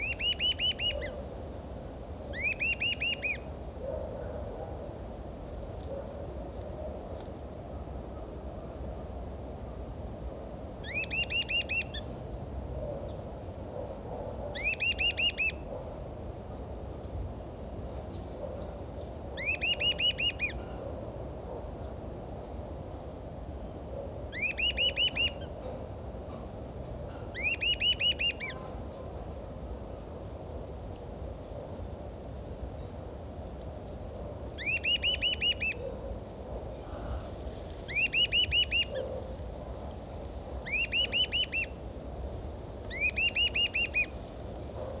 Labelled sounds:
Sibilant Sirystes (Sirystes sibilator)
- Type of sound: song
- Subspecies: sibilator
- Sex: male
- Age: adult
- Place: Zoológico Municipal de Guarulhos, Guarulhos, São Paulo, Brazil
- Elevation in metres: 750
- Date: 2020-06-25 11:30